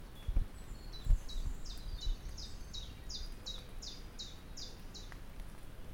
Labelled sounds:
Common Chiffchaff (Phylloscopus collybita)
- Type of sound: song
- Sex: male
- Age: adult
- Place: Rebigue, Haute-Garonne, Occitanie, France
- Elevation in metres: 280
- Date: 2020-04-19 10:00